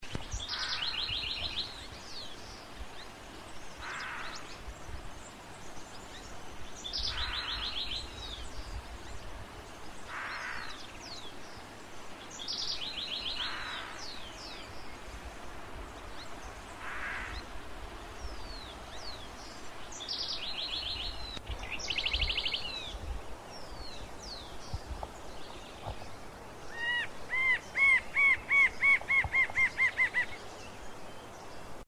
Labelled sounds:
Rufous-capped Antshrike (Thamnophilus ruficapillus)
- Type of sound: song
- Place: Gocta, near Chachapoyas, Amazonas, Peru
- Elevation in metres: 2000
- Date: 2006-05-27 08:00